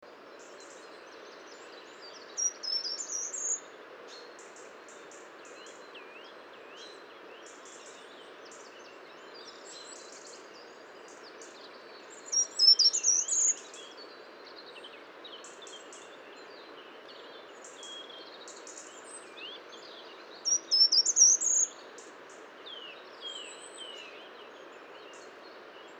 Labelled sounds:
Short-toed Treecreeper (Certhia brachydactyla)
- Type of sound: song
- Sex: male
- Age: adult
- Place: Opoul-Périllos, Pyrénées-Orientales, Languedoc-Roussillon, France
- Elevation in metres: 300
- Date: 2020-03-05 08:30